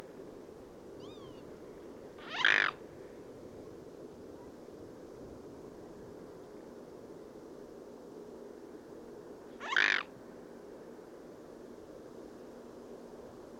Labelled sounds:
Mute Swan (Cygnus olor)
- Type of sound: call
- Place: Tacumshane, Wexford, County Wexford, Ireland
- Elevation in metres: 0
- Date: 2021-12-20 16:00